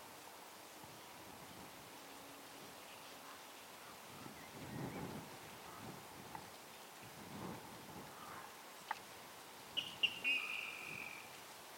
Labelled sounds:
Water Rail (Rallus aquaticus)
- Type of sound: song